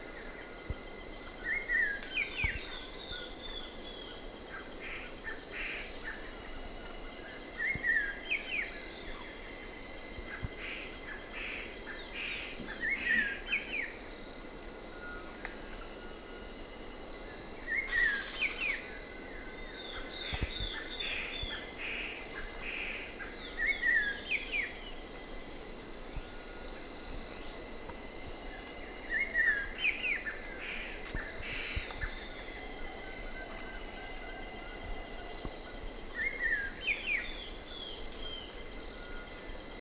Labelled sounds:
Slate-colored Grosbeak (Saltator grossus)
- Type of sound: song
- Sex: male
- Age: adult
- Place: Canaã dos Carajás, State of Pará, Brazil
- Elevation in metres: 650
- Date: 0201-09-21 07:25